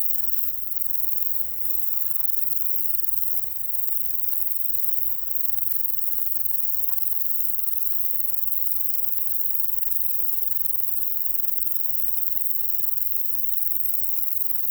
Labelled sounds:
Bicolorana bicolor
- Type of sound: calling song